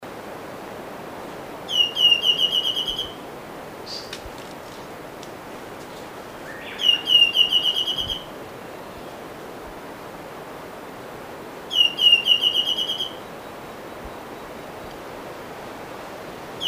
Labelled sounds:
Recurve-billed Bushbird (Clytoctantes alixii)
- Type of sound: song
- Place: Colombia RNA Hormiguero de Torcoroma, Ocaña, Norte de Santander, Colombia
- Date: 2009-01-25 7:00